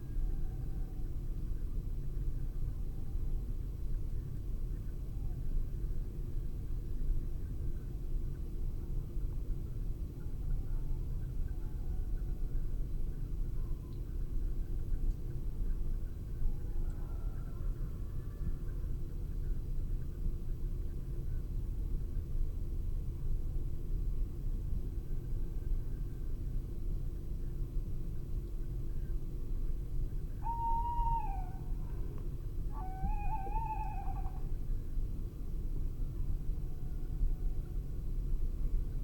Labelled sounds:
Tawny Owl (Strix aluco)
- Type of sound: call